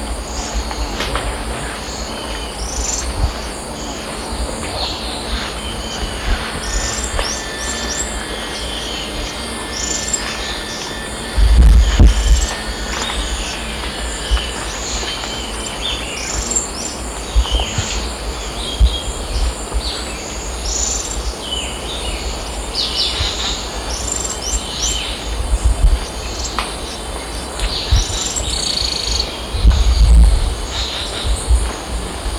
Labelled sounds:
Spectacled Bristle Tyrant (Pogonotriccus orbitalis)